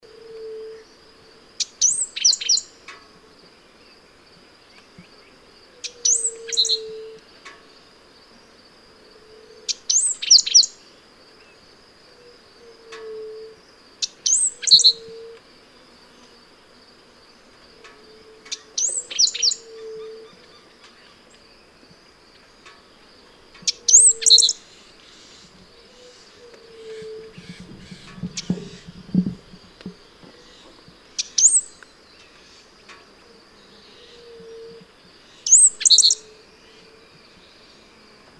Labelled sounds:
Five-striped Sparrow (Amphispizopsis quinquestriata)
- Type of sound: song
- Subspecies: septentrionalis
- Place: Road to Santa Rosa at km 243 on Hwy 16, Sonora, Mexico
- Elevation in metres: 800
- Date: 2013-08-17 08:58
- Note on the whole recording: Individual No 2, 3rd recording of it; our vehicle cooling down (sorry), otherwise nice